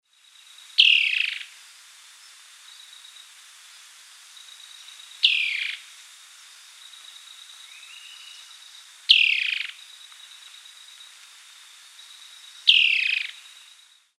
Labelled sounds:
Spot-backed Antshrike (Hypoedaleus guttatus)
- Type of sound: call
- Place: Argentina PN Iguazu, Misiones, Argentina
- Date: 2000-06-17